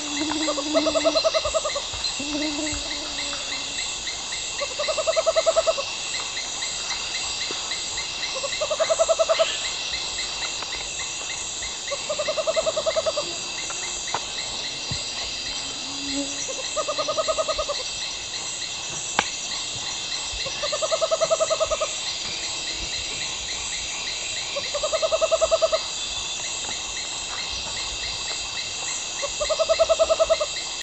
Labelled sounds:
Tropical Screech Owl (Megascops choliba)